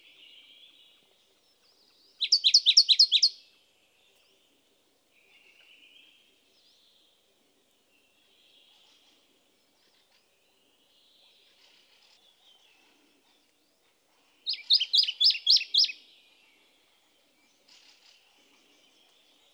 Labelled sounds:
Dusky Warbler (Phylloscopus fuscatus)
- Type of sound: song
- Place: Mirnoye, Turukhansky District, Krasnoyarsk Krai, Russian Federation
- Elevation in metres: 20
- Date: 2017-06-01 06:30